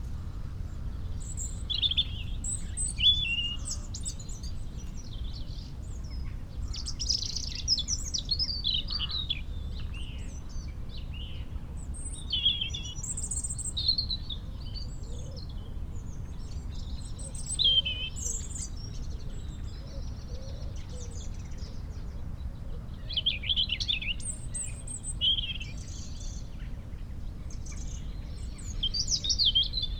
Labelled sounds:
European Robin (Erithacus rubecula)
- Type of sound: song
- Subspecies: melophilus
- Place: Ryedale District (near Helperthorpe), North Yorkshire, England, United Kingdom
- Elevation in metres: 80
- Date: 2024-02-03 08:33